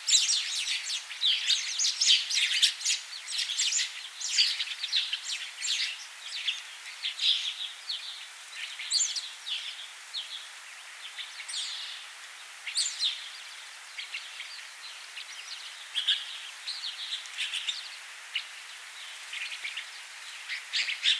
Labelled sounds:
Grey-crowned Rosy Finch (Leucosticte tephrocotis)
- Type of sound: call